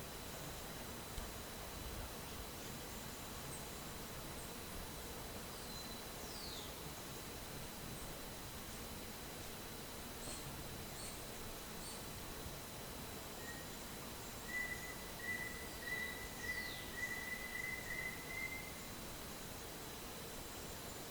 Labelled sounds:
Chestnut-naped Antpitta (Grallaria nuchalis)
- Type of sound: song